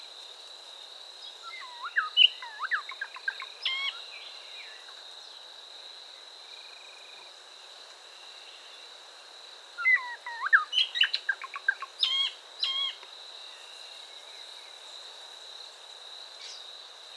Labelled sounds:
Blue Mockingbird (Melanotis caerulescens)
- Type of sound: song
- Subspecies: caerulescens
- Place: MEX OAX MONTE ALBAN, Mexico
- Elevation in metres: 1800
- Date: 2022-07-05 08:33